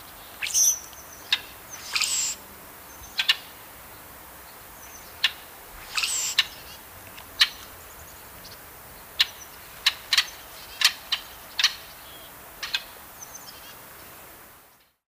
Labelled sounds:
Brewer's Blackbird (Euphagus cyanocephalus)